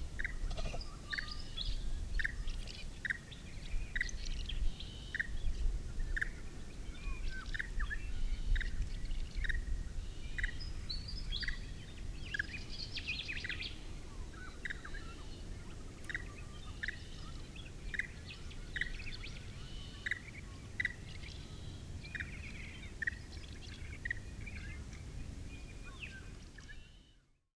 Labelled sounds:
Singing Honeyeater (Gavicalis virescens)
- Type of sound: song